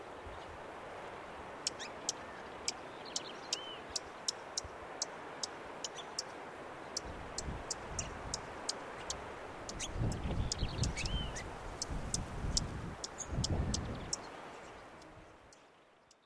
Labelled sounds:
Patagonian Sierra Finch (Phrygilus patagonicus)
- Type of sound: call
- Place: Estancia Nahuel Huapi, Bariloche, Río Negro, Argentina
- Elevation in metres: 950
- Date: 2017-11-03 11:00